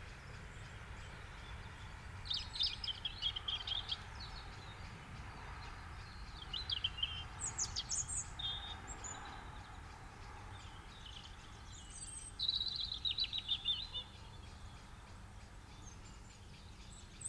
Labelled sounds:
European Robin (Erithacus rubecula)